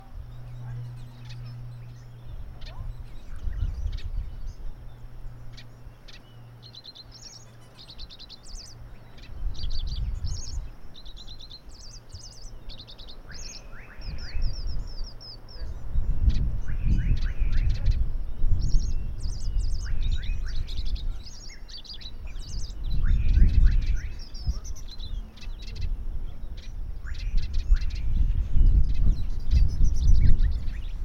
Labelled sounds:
Chestnut Sparrow (Passer eminibey)
- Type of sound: song
- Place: Satao Elerai, Kajiado County, Kenya
- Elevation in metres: 1500
- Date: 2017-12-24 17:00